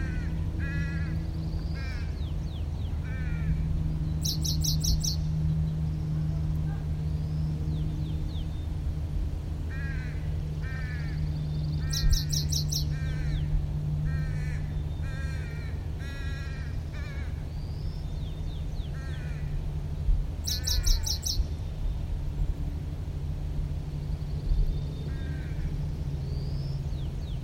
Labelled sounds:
Spotted Towhee (Pipilo maculatus)
- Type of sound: song